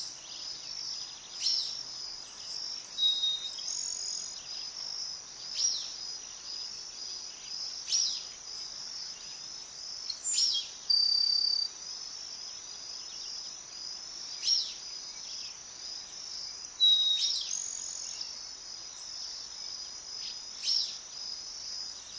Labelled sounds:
Grassland Sparrow (Ammodramus humeralis)
- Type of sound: song